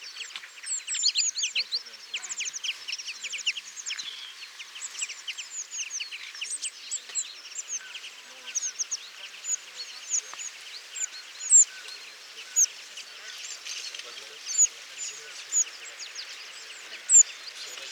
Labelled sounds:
Eurasian Blue Tit (Cyanistes caeruleus)
- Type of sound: flight call
- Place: Carolles, Manche, Normandie, France
- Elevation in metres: 40
- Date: 2021-10-23 09:00